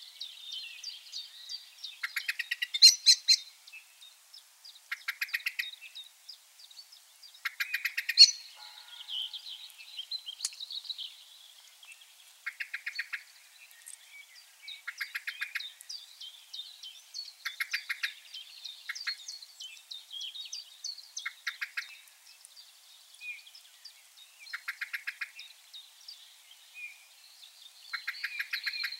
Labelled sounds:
Common Blackbird (Turdus merula)
- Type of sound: call